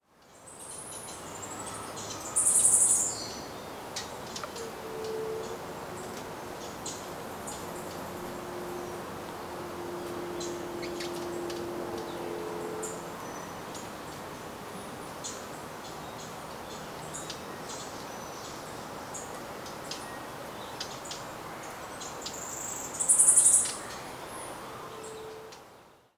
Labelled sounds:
Common Bush Tanager (Chlorospingus flavopectus)
- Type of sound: song
- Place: Xalapa Enríquez, Xalapa, Veracruz, Mexico
- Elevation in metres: 1400
- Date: 2017-03-24 10:03